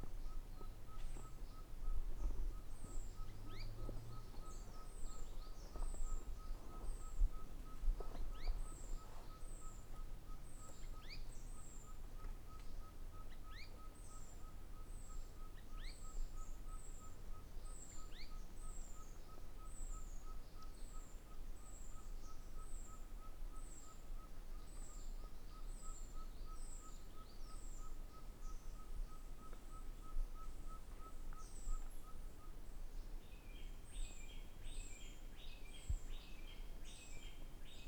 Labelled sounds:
Andean Pygmy Owl (Glaucidium jardinii)